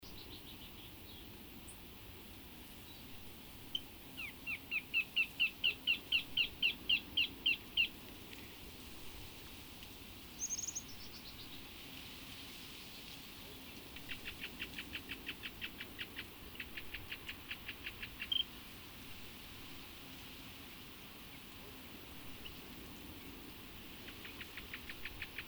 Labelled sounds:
Serra Antwren (Formicivora serrana)
- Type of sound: call, song
- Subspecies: littoralis
- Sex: female, male
- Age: adult
- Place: Lagoa Vermelha, Saquarema, RJ, Brazil
- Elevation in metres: 0
- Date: 2019-11-02 10:15